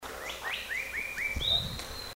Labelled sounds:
Banded Wren (Thryophilus pleurostictus)
- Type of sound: song
- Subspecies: ravus
- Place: La Ensenada, Costa Rica
- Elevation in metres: 10
- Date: 2014-01-16 09:00